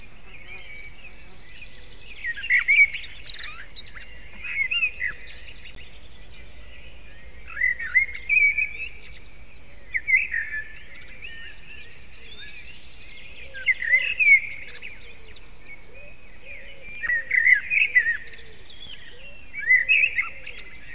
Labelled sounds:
Common Blackbird (Turdus merula)
- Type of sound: call, song, territorial call
- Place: Vecpils pagasts, Durbe Municipality, Latvia
- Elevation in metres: 70
- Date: 2021-06-07 21:06